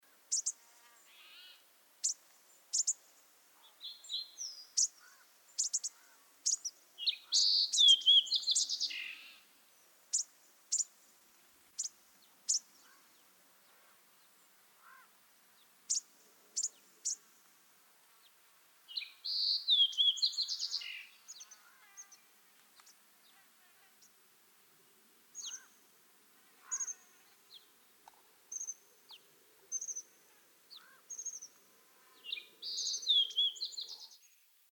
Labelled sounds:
American Bushtit (Psaltriparus minimus)
- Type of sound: call
- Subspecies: plumbeus
- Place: Hunter Mountain, Death Valley National Park, Inyo County, United States
- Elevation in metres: 2000
- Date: 1995-06-24